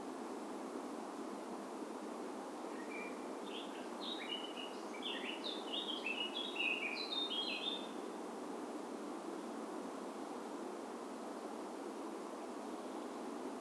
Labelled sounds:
Eurasian Blackcap (Sylvia atricapilla)
- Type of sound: song